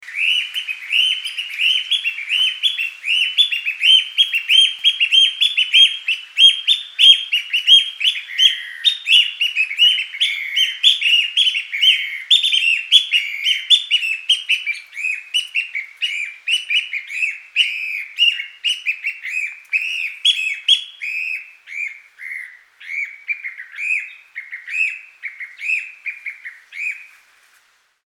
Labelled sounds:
White-breasted Mesite (Mesitornis variegatus)
- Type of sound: song
- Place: Ankarafantsika National Park, Mahajanga Province, Madagascar
- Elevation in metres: 180
- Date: 2019-08-16
- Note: Recording start mid-song